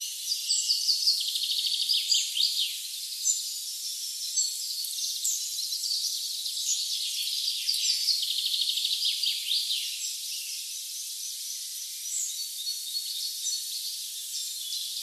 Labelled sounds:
Hawfinch (Coccothraustes coccothraustes)
- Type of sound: song
- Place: Siebentischwald, Augsburg, Bavarian Swabia, Bavaria, Germany
- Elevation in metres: 500
- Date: 2014-05-21 07:30